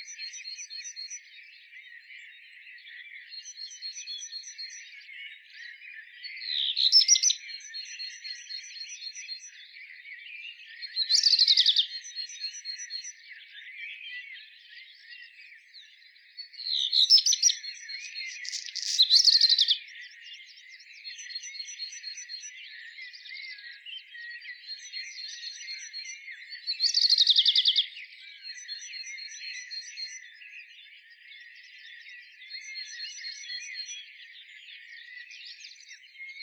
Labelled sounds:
Black Redstart (Phoenicurus ochruros)
- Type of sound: song